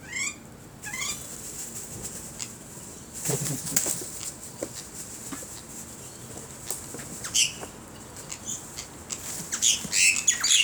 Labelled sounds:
Common Myna (Acridotheres tristis)
- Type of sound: song